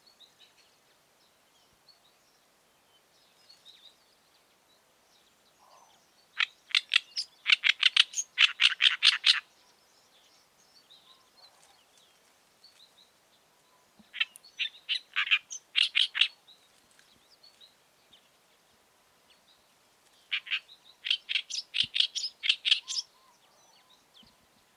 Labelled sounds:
Oriental Reed Warbler (Acrocephalus orientalis)
- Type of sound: song